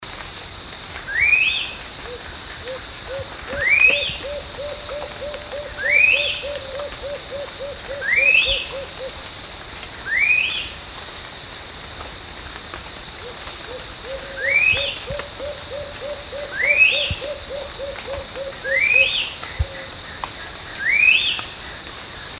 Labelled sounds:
Yellow-bibbed Fruit Dove (Ptilinopus solomonensis)
- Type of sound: song
- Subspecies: solomonensis
- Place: Baranaigasi Ridge, Makira, Solomon Islands
- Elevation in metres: 900
- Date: 2006-12-01 05:32
- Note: Not seen. Tape ref. A 431-435